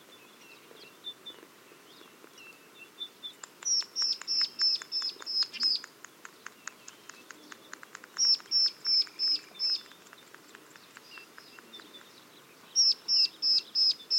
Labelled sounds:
Wing-snapping Cisticola (Cisticola ayresii)